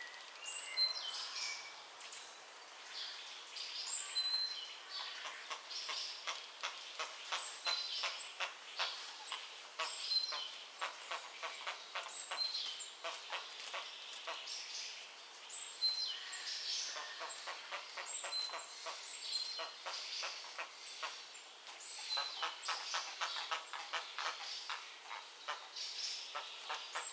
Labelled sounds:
Grey Heron (Ardea cinerea)